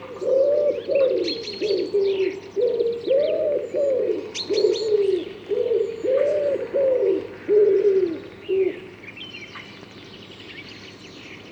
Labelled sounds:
Common Wood Pigeon (Columba palumbus)
- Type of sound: song
- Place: Sobibór, włodawski, lubelskie, Poland
- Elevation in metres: 170
- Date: 2019-03-17 09:00